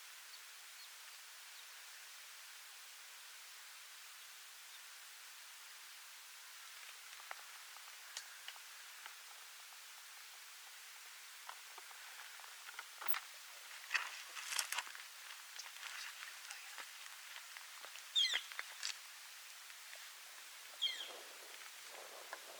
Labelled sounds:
Grey Thrasher (Toxostoma cinereum)
- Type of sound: song